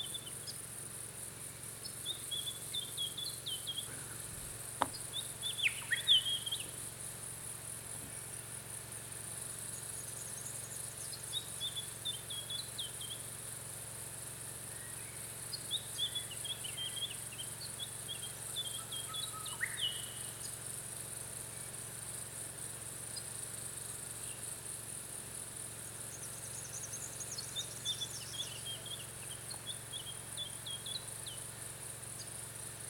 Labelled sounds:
Flame Robin (Petroica phoenicea)
- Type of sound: song